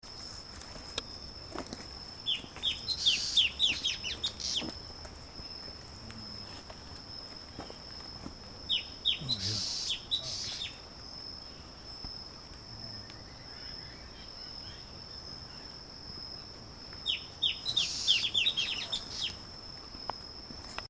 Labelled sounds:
Santa Marta Antbird (Drymophila hellmayri)
- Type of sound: song
- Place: San Lorenzo Ridge, Santa Marta Mountains, Colombia
- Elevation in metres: 2600
- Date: 2019-11-14 06:30